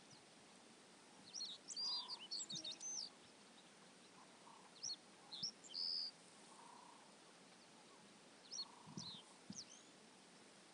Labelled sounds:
Common Reed Bunting (Emberiza schoeniclus)
- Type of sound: song